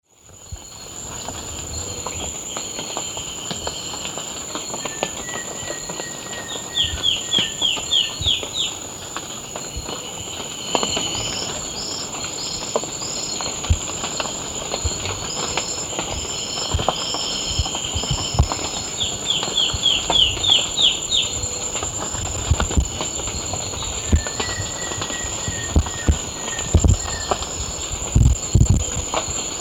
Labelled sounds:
Stub-tailed Antbird (Sipia berlepschi)
- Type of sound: song
- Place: Esmeraldas: Humedal de Yalare, Ecuador
- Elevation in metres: 35
- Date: 1999-11-06